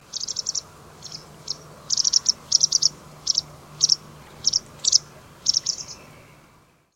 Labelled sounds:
White Wagtail (Motacilla alba)
- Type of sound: call
- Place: Vuontee, Laukaa, Central Finland, Finland
- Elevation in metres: 90
- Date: 2011-08-24 07:00